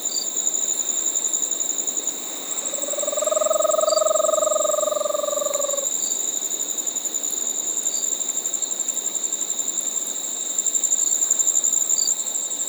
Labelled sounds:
Eastern Screech Owl (Megascops asio)
- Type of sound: song